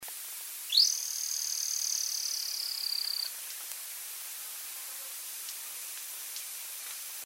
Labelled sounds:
Golden-browed Chat-Tyrant (Silvicultrix pulchella)
- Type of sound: call
- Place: Camp Buena Vista Social Club, E slope Cerro Patricia, Bosque de Proteccion Alto Mayo, San Martin, Peru
- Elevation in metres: 2750
- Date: 2002-06-26 11:00
- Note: Natural vocalization from bird in taller patch of elfin forest (4-5m canopy), possibly in response to Glaucidium imitation. Bird was seen after this recording was made